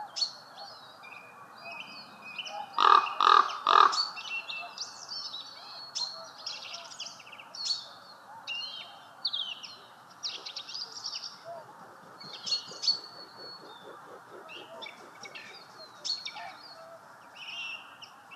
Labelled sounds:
Northern Raven (Corvus corax)
- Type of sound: call